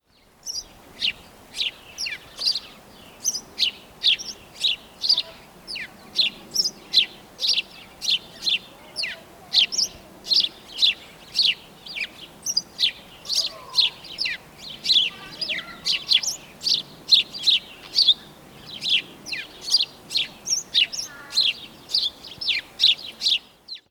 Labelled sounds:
House Sparrow (Passer domesticus)
- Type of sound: call
- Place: Tychy, Tychy, śląskie, Poland
- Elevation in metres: 260
- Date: 2019-01-07 14:30
- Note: Small flock of birds